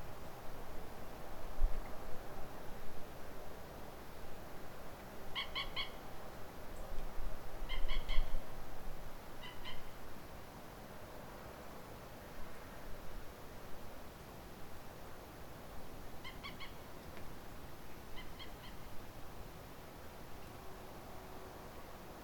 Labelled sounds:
Common Moorhen (Gallinula chloropus)
- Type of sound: nocturnal flight call